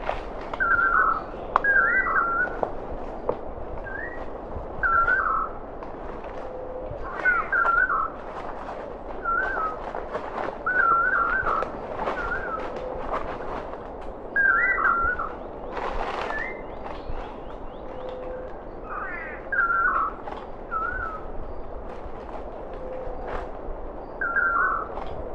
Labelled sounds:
Lance-tailed Manakin (Chiroxiphia lanceolata)
- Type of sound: call